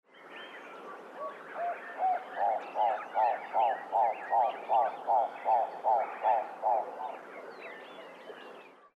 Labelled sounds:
Livingstone's Turaco (Tauraco livingstonii)
- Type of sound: call
- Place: Luwalo-area, Ndundulu forest, Udzungwa Mts., Tanzania
- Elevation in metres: 1850
- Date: 2011-10-30 06:17
- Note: Bird unseen